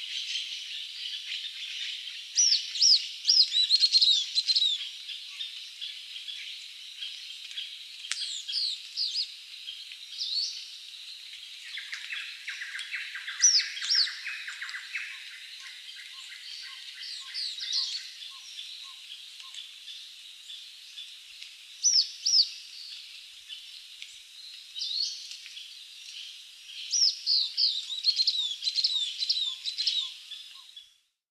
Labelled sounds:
Grey Elaenia (Myiopagis caniceps)
- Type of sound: song